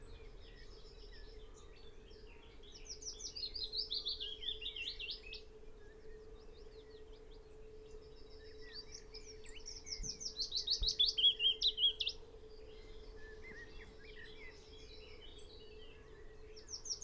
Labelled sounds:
Willow Warbler (Phylloscopus trochilus)
- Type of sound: song
- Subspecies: trochilus
- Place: Ryedale District, (near West Lutton), North Yorkshire, England, United Kingdom
- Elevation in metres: 100
- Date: 2019-04-19 07:00